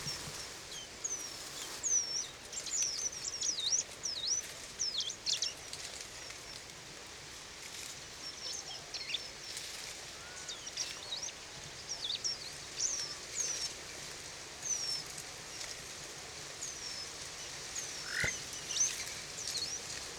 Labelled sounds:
Eurasian Penduline Tit (Remiz pendulinus)
- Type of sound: call, song, subsong
- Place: D779, Étang de Charnier, Étang de Crey, Camargue, France
- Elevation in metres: 0
- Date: 2022-02-12 15:00